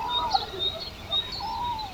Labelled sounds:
Common Crane (Grus grus)
- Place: Gmina Koszęcin (near Koszęcin), Lubliniec County, Silesian Voivodeship, Poland
- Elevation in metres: 260
- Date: 2023-04-10 11:30
- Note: recorded from a long distance